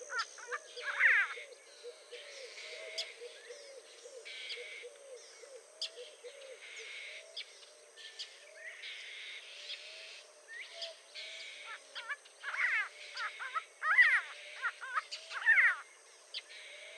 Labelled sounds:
Yucatan Wren (Campylorhynchus yucatanicus)
- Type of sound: song